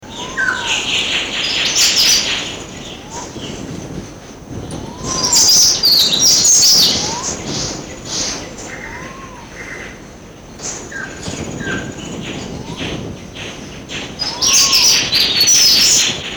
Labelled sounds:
Crested Cuckoo-Dove (Reinwardtoena crassirostris)
- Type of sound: song
- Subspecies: crassirostris
- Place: Hauta, Makira, Solomon Islands
- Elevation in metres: 500